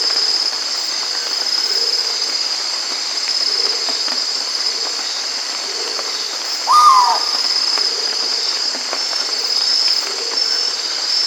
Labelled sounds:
Spectacled Owl (Pulsatrix perspicillata)
- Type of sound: begging call